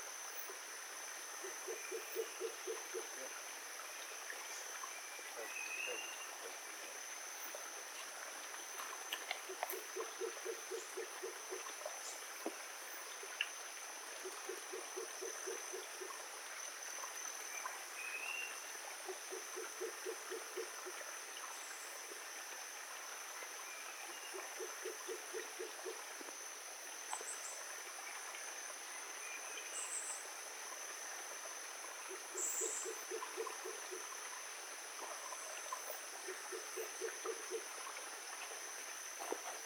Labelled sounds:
Oberholser's Fruit Dove (Ptilinopus gularis)
- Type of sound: call